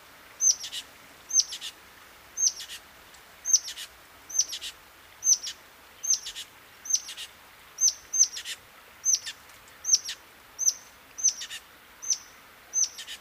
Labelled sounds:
Oak Titmouse (Baeolophus inornatus)
- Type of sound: call